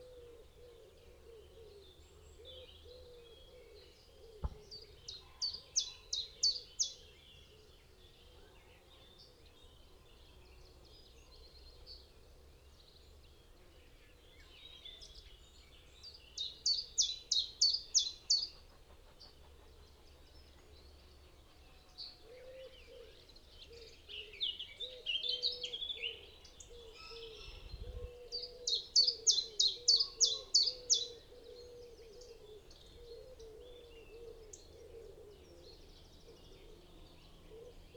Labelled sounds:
Common Chiffchaff (Phylloscopus collybita)
- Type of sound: song